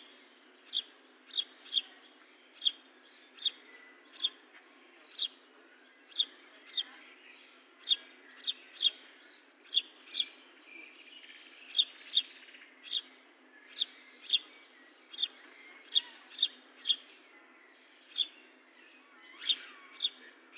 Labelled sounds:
House Sparrow (Passer domesticus)